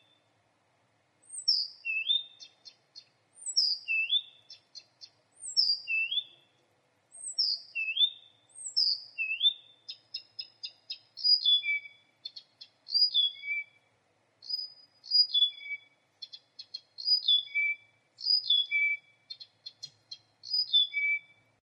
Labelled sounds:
Blyth's Reed Warbler (Acrocephalus dumetorum)
- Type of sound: song